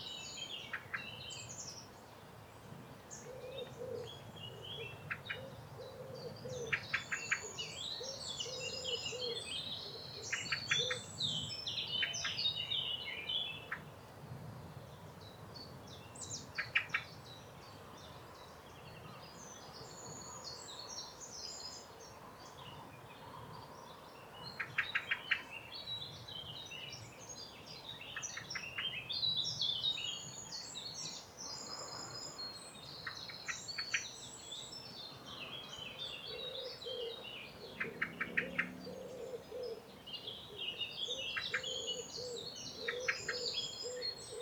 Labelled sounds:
Common Wood Pigeon (Columba palumbus)
- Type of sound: song